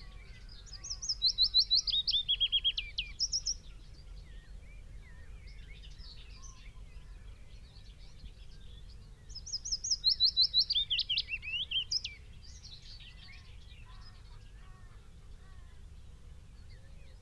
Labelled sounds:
Willow Warbler (Phylloscopus trochilus)
- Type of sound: song